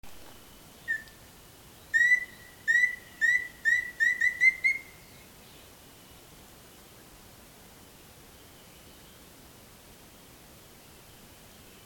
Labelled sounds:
Chestnut-naped Antpitta (Grallaria nuchalis)
- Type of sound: song
- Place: Abriaquí, Antioquia, Colombia
- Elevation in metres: 3380
- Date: 2014-07-12 05:42